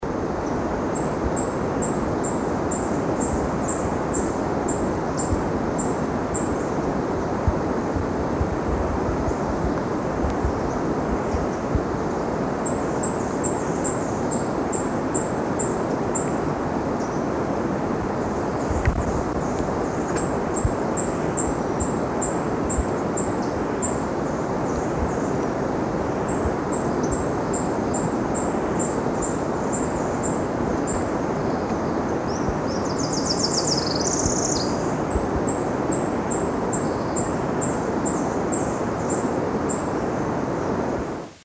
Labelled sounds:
Violet-headed Hummingbird (Klais guimeti)
- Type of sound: call
- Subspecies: guimeti
- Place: Zamora-Chinchipe: Río Bombuscaro, Ecuador
- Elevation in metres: 1000
- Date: 1994-10-23 8:35